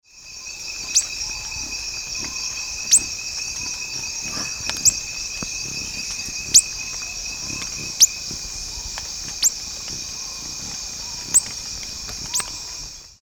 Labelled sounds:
White-bearded Hermit (Phaethornis hispidus)
- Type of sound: flight call
- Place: Amazon Manu Lodge, Madre de Dios, Peru
- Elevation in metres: 260
- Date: 2011-10-11 5:44
- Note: Hovering 1 m. in front of me, flying off at end. Terra firme